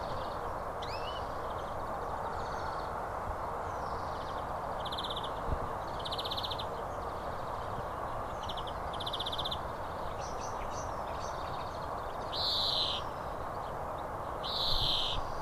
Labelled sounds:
European Greenfinch (Chloris chloris)